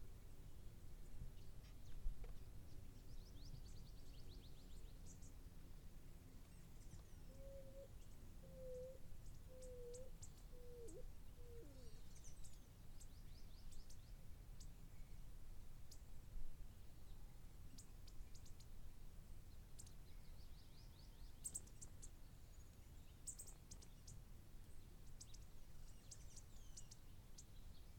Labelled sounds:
Lesser Roadrunner (Geococcyx velox)
- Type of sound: song